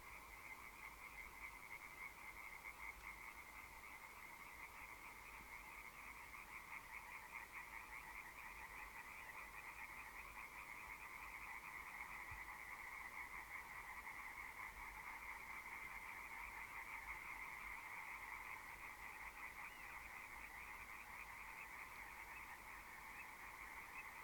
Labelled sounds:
Spotted Crake (Porzana porzana)
- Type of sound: song